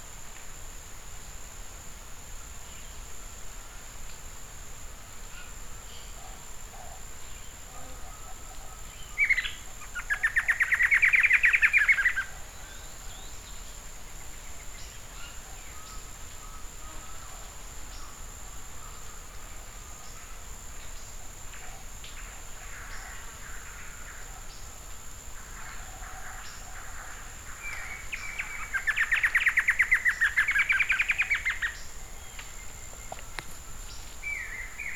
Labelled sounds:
Large-billed Antwren (Herpsilochmus longirostris)
- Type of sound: song